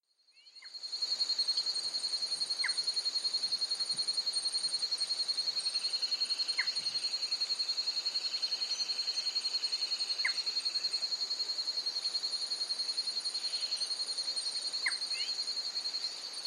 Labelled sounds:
Ash-throated Crake (Mustelirallus albicollis)
- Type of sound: call
- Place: Parque Nacional de Ilha Grande, São Jorge do Patrocínio, Paraná., Brazil
- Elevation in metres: 380
- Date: 2020-08-30 08:30